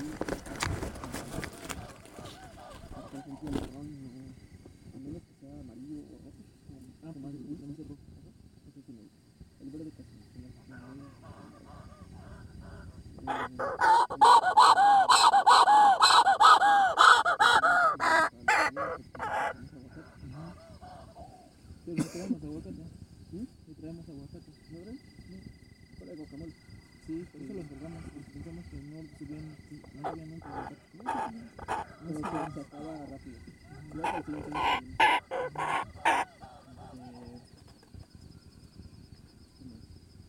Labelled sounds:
Townsend's Shearwater (Puffinus auricularis)
- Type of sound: call